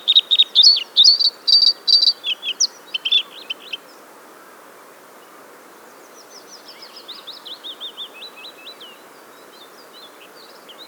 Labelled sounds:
Bluethroat (Luscinia svecica)
- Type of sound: song